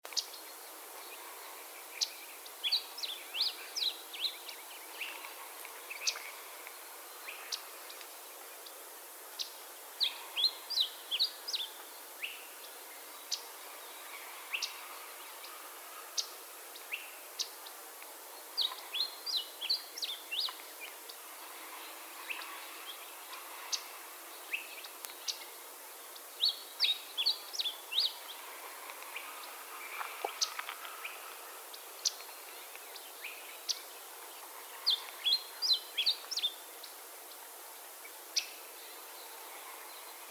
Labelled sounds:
Orange-breasted Bunting (Passerina leclancherii)
- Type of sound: call, song
- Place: Guiengola ruins, NW of Tehuantepec, Oaxaca, Mexico
- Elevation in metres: 85
- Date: 2000-03-15 08:15